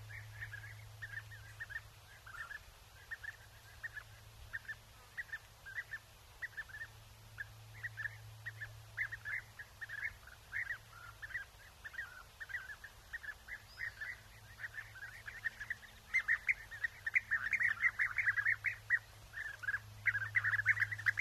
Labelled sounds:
European Bee-eater (Merops apiaster)